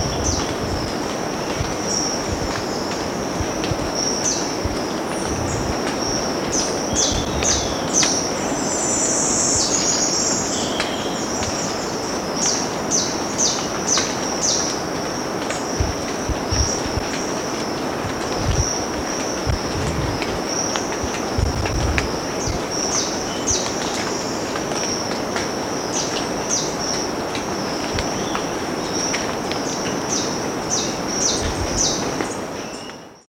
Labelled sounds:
Brown Violetear (Colibri delphinae)
- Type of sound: song